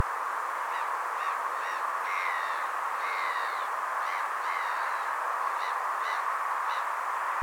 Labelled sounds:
Black-headed Gull (Chroicocephalus ridibundus)
- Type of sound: flight call
- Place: Maarn, Utrechtse Heuvelrug, Utrecht, Netherlands
- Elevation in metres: 10
- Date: 2018-03-26 22:30